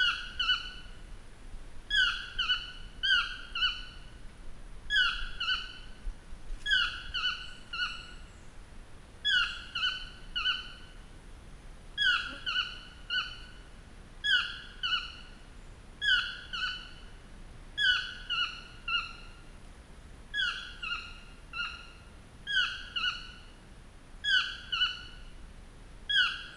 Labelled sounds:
Yellow-throated Toucan (Ramphastos ambiguus)
- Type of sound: song